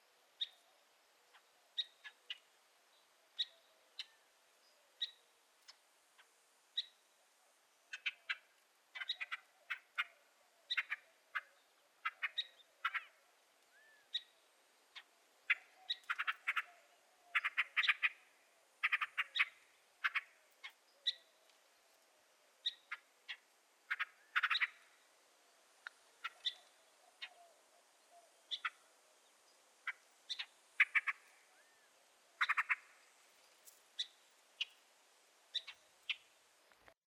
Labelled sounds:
Curve-billed Thrasher (Toxostoma curvirostre)